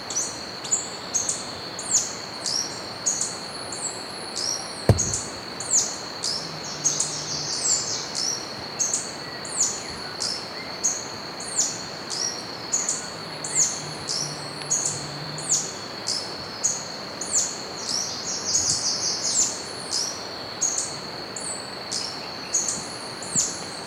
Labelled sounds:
Lazuline Sabrewing (Campylopterus falcatus)
- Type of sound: song